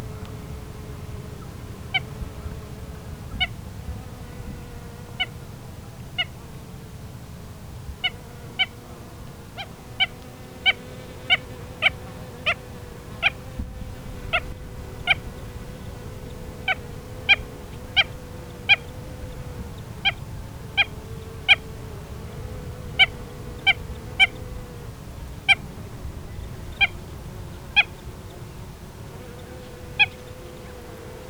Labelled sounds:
White-backed Stilt (Himantopus melanurus)
- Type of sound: call
- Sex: male
- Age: adult
- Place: Casablanca, Valparaiso, Valparaíso, Chile
- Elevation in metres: 10
- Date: 2023-01-08 09:00